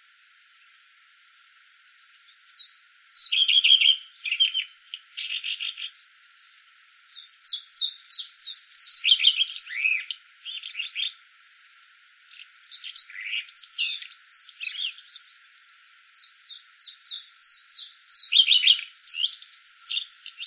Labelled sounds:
Common Redstart (Phoenicurus phoenicurus)